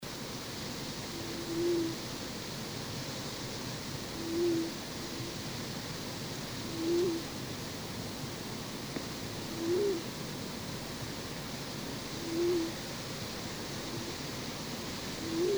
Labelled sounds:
White-throated Quail-Dove (Zentrygon frenata)
- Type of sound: song
- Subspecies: frenata
- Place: Huánuco: Carpish Tunnel, Peru
- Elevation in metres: 2760
- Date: 1983-08-07
- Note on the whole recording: 2 or more birds